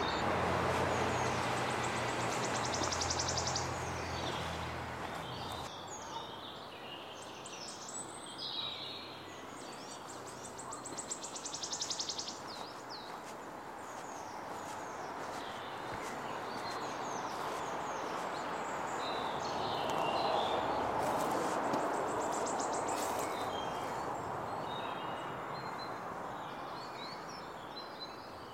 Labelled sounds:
Wood Warbler (Phylloscopus sibilatrix)
- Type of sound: song